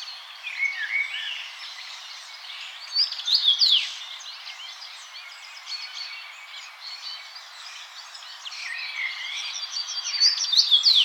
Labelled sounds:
Common Rosefinch (Carpodacus erythrinus)
- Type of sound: song